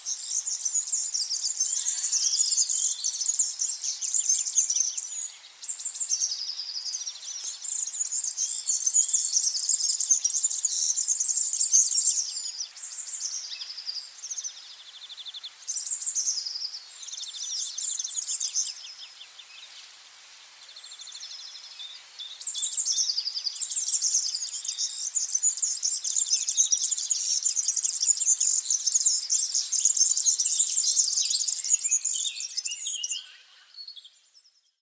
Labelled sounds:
European Serin (Serinus serinus)
- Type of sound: song